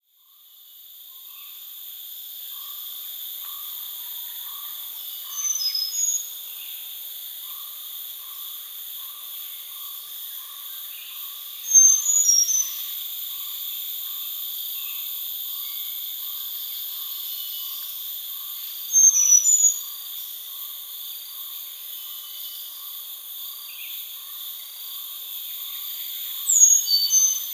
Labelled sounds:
Rufous-chested Flycatcher (Ficedula dumetoria)
- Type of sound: song
- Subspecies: muelleri
- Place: Jenut Muda, Taman Negara Pahang, Malaysia
- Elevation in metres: 80
- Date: 2023-08-29 09:00